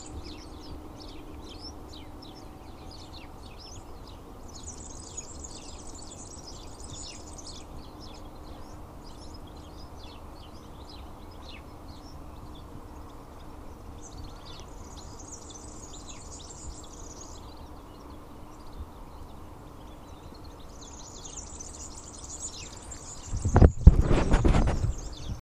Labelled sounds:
European Serin (Serinus serinus)
- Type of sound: song